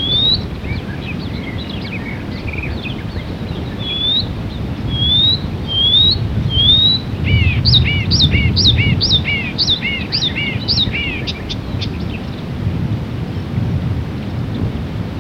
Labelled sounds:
Blyth's Reed Warbler (Acrocephalus dumetorum)
- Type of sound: song